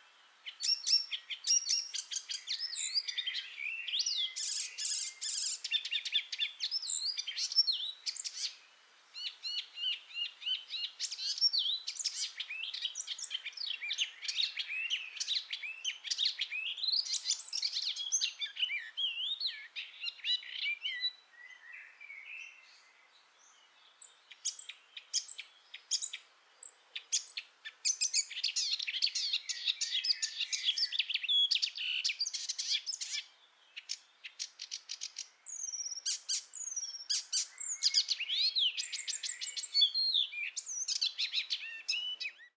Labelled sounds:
Icterine Warbler (Hippolais icterina)
- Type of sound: song